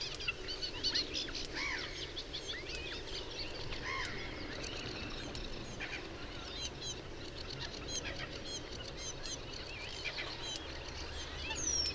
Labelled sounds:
Eurasian Penduline Tit (Remiz pendulinus)
- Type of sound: call